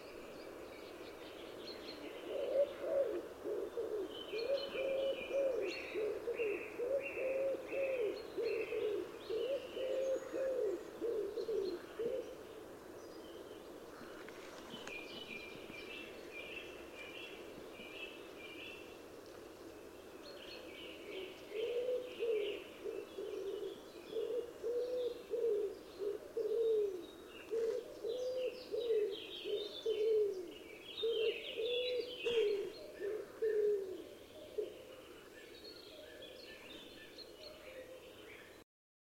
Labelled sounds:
Common Wood Pigeon (Columba palumbus)
- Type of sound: song